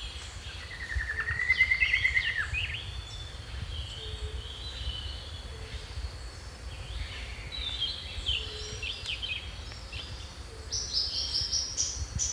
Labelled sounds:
Rusty-breasted Antpitta (Grallaricula ferrugineipectus)
- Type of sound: song